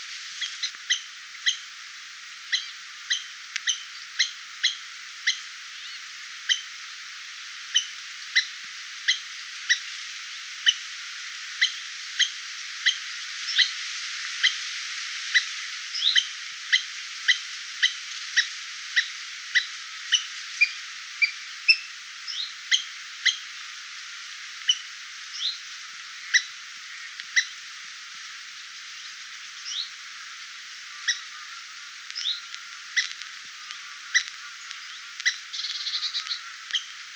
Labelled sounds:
Water Rail (Rallus aquaticus)
- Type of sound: call